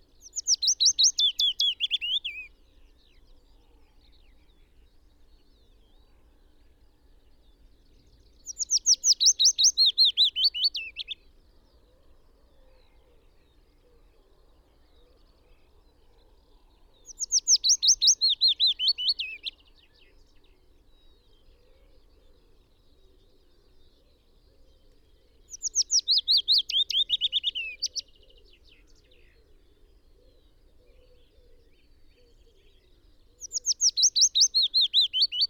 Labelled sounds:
Willow Warbler (Phylloscopus trochilus)
- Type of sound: song